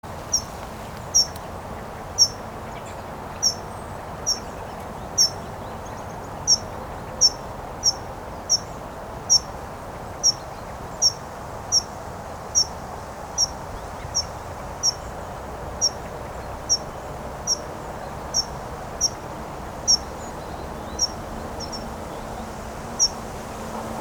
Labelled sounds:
Dunnock (Prunella modularis)
- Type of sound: alarm call
- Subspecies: modularis
- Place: Cheboksary, gorod Cheboksary, Республика Чувашская - Чувашия, Russian Federation
- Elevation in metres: 190
- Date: 2016-10-01 10:00